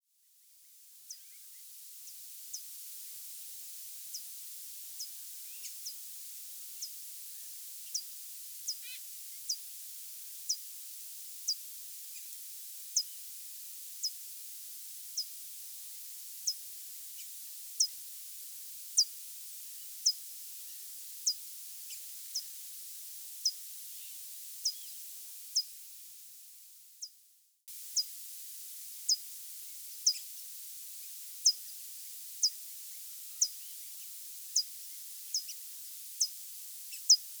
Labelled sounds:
Rufous-collared Sparrow (Zonotrichia capensis)
- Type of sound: call
- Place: Mahuida - Sendero Guayacan, Chile
- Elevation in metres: 1000
- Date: 2024-04-08 09:30
- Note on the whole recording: ZOOM0002 - Chincol - Call.wav